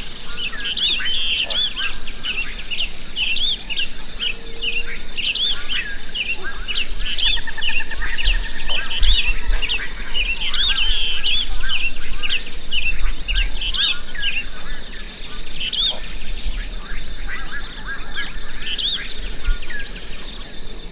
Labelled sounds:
Yellow-bellied Elaenia (Elaenia flavogaster)
- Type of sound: dawn song